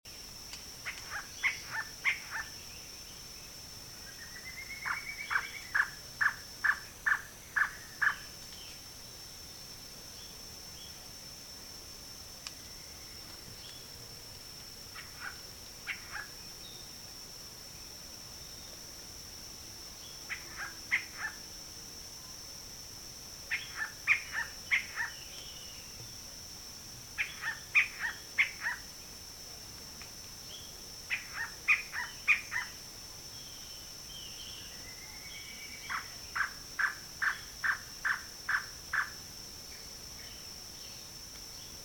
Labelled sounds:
Jet Antbird (Cercomacra nigricans)